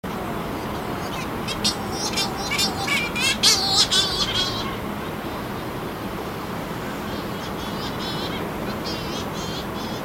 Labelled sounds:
Cory's Shearwater (Calonectris borealis)
- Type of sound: flight call
- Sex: male
- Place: Caleta de la Negra (La Matanza de Acentejo), Tenerife, Canary Islands, Spain
- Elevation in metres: 100
- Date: 2018-04-03 21:30
- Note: Bird approaching its breeding site in the cliffs of the area. There is some background sound of the sea